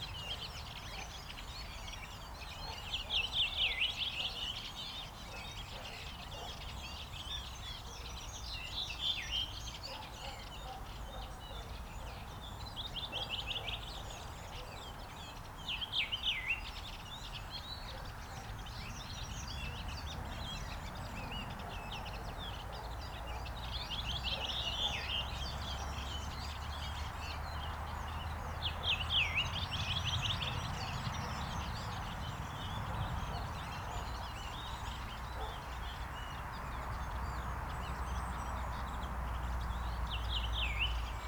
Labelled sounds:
Redwing (Turdus iliacus)
- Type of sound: song